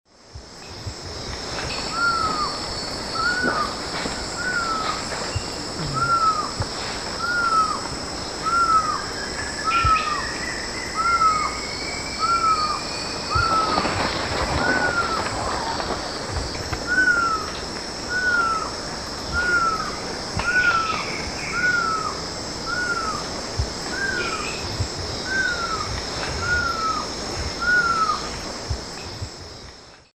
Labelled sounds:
Blue-throated Piping Guan (Pipile cumanensis)
- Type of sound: call
- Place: Orellana: 'Tiputini Biodiversity Station', Ecuador
- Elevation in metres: 235